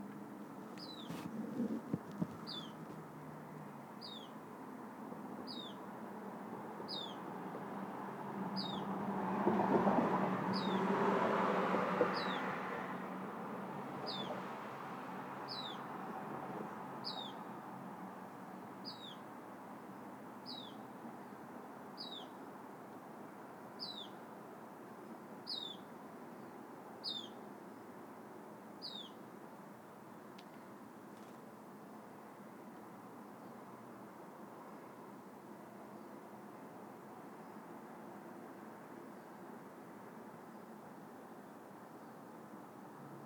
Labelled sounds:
Black Phoebe (Sayornis nigricans)
- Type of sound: call
- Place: Arcata, Humboldt County, California, United States
- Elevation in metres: 10
- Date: 2015-09-03 06:26